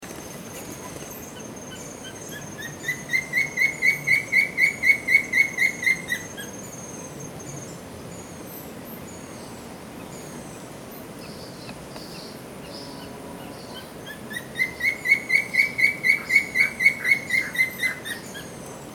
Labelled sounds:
Red-billed Scythebill (Campylorhamphus trochilirostris)
- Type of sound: song
- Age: adult
- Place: Anapoima, Cundinamarca, Colombia
- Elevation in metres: 650
- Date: 2022-10-21 15:00